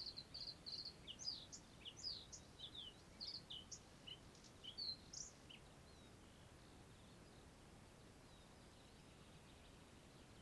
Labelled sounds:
Bluethroat (Luscinia svecica)
- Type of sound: song